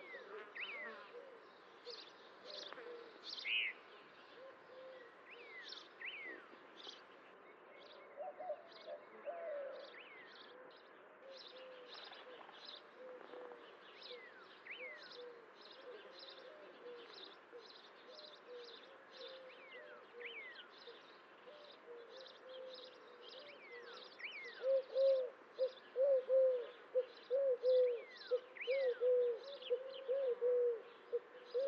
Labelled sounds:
Eurasian Collared Dove (Streptopelia decaocto)